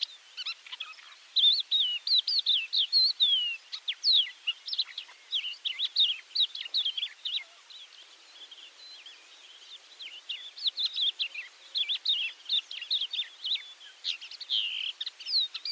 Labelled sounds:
Crested Lark (Galerida cristata)